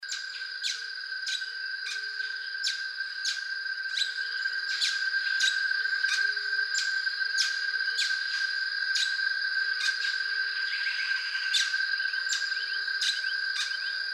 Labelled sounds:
Black-headed Saltator (Saltator atriceps)
- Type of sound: call, song
- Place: Paval, Chiapas, Mexico
- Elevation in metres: 500
- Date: 2015-03-29 06:08
- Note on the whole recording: sounds like an answering call of the mate to the dawn song of Black-headed Saltator, but I am not sure